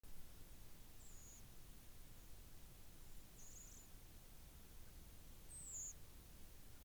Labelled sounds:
Redwing (Turdus iliacus)
- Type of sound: call
- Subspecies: iliacus
- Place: Greifswalder Oie, Mecklenburg-Vorpommern, Germany
- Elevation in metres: 10
- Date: 2020-12-02 10:00